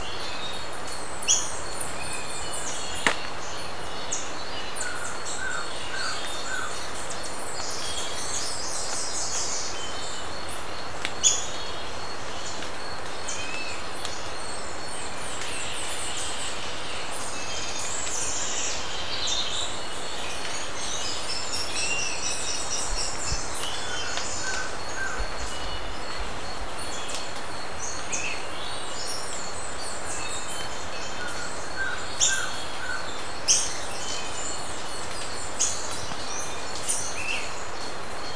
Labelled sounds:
Variegated Bristle Tyrant (Pogonotriccus poecilotis)
- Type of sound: call
- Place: Parque Regional Barbas-Bremen, Filandia, Quindio. Sector Bremen-La Popa, Colombia
- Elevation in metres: 1800
- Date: 2007-11-04 08:00
- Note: OHM001B 1322. Bosque montano bajo. A 30m del mic. Vocalización natural. 50% de confidencia